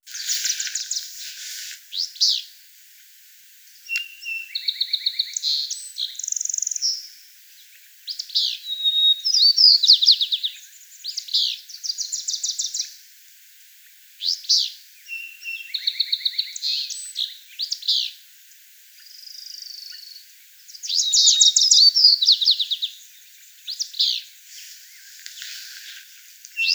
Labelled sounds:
Willow Flycatcher (Empidonax traillii)
- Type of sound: song
- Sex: male
- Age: adult
- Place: Elk Creek Ridge Road, Dora, Coos County, Oregon, United States
- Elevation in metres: 140
- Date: 2021-05-19 08:14